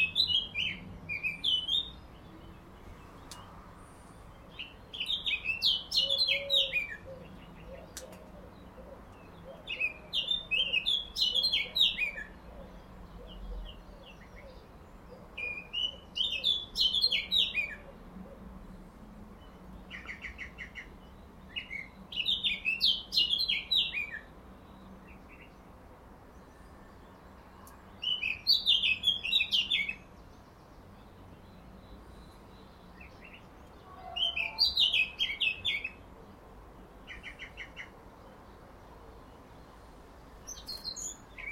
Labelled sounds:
Eurasian Blackcap (Sylvia atricapilla)
- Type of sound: song